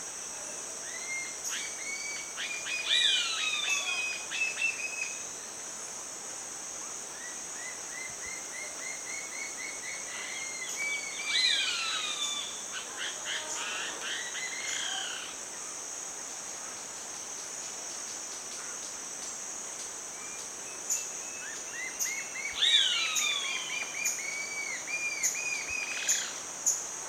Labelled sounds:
Bronzy Jacamar (Galbula leucogastra)
- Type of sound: song
- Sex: male
- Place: Rio Tupana, AM, Brazil
- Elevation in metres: 20
- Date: 2018-05-03 10:00